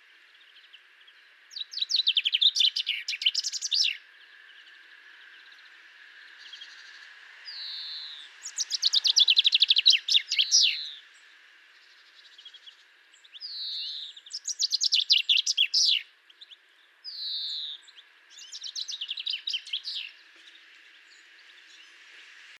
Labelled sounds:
Common Chaffinch (Fringilla coelebs)
- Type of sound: song